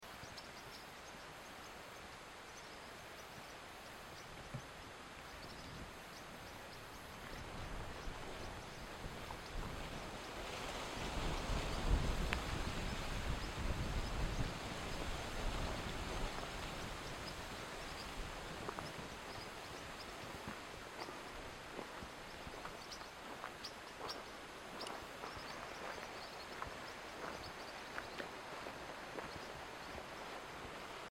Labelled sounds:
Crimson Finch (Neochmia phaeton)
- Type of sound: call
- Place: Kakadu, West Arnhem Shire, Northern Territory, Australia
- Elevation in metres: 20
- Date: 2017-04-11 16:45
- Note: A flock of birds in tall grass during rain